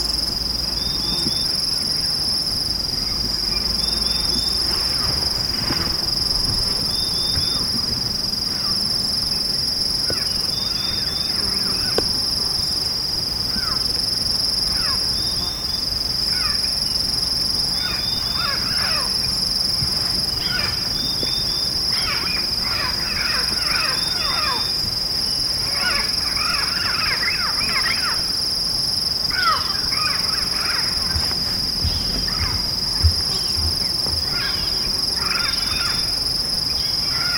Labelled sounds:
Turquoise-fronted Amazon (Amazona aestiva)
- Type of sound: flight call
- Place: Pilcomayo, Formosa, Argentina
- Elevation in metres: 80
- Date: 2018-04-18 08:30